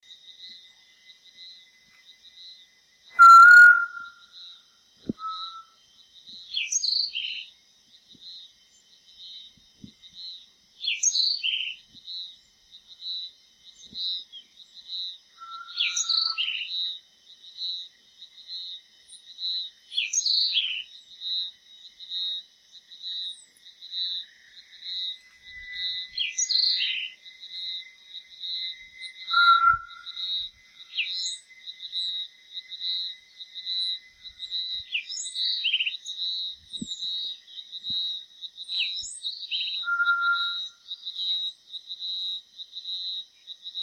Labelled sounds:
Thicket Tinamou (Crypturellus cinnamomeus)
- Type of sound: song
- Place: San Marcos, Honduras
- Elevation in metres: 950
- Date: 2014-04-08 18:00